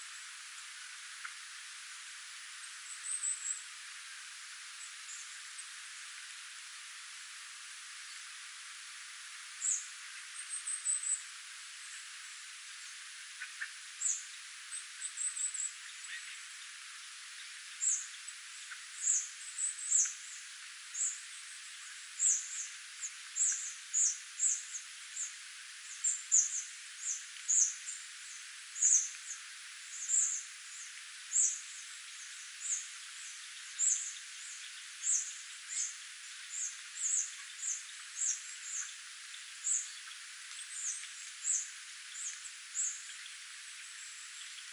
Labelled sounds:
Hawfinch (Coccothraustes coccothraustes)
- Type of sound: call